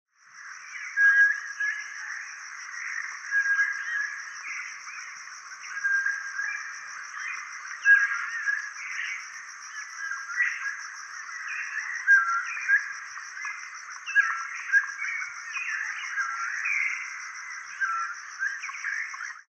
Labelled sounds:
Quebracho Crested Tinamou (Eudromia formosa)
- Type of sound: song
- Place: North-east of Taco Pozo, Chaco, Argentina
- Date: 2013-10-22 19:00